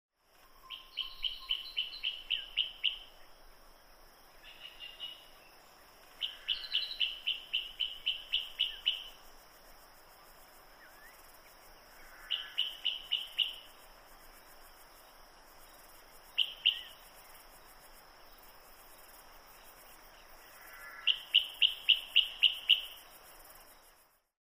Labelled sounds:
Grey Apalis (Apalis cinerea)
- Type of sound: song
- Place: Buhoma, Bwindi Impenetrable Forest, Uganda
- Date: 2022-06-26 10:00